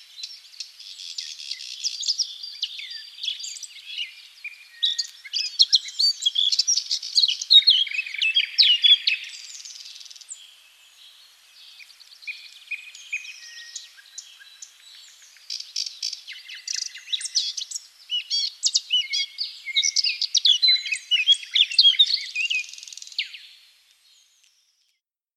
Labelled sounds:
Eurasian Blackcap (Sylvia atricapilla)
- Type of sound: song